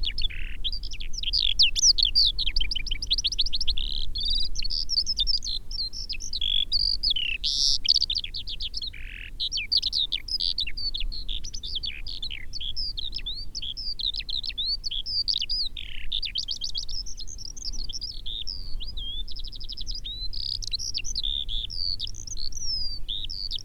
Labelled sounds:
Eurasian Skylark (Alauda arvensis)
- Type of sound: song